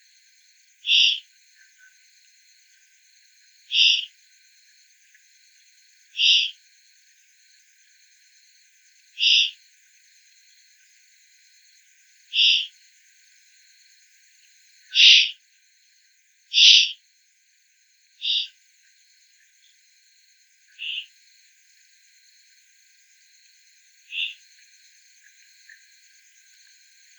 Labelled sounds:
Spotted Eagle-Owl (Bubo africanus)
- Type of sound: begging call